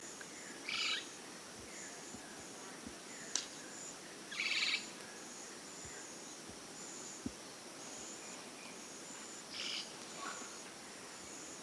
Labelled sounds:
Green Figbird (Sphecotheres viridis)
- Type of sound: imitation
- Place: Lake Modo Mahut, Welaluhu, Manufahi, East Timor
- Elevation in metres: 15
- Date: 2005-06-12 18:30
- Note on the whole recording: Mimicry of Cinnamon-banded Kingfisher